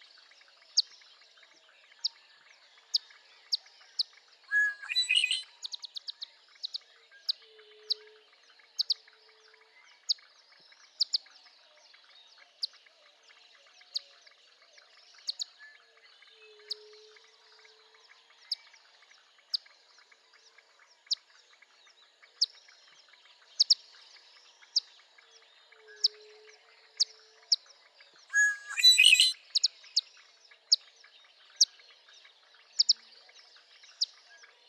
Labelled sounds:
Red-winged Blackbird (Agelaius phoeniceus)